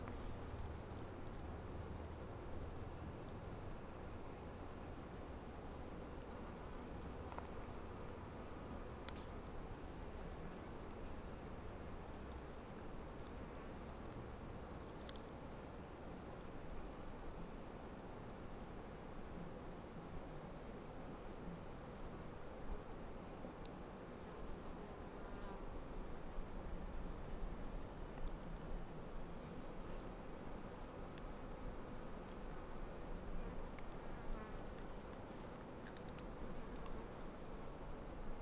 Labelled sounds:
Pygmy Cupwing (Pnoepyga pusilla)
- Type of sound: song
- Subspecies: pusilla
- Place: Near Mandal Forest Rest House, Uttarakhand, India
- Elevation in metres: 1800
- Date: 2016-03-24 16:30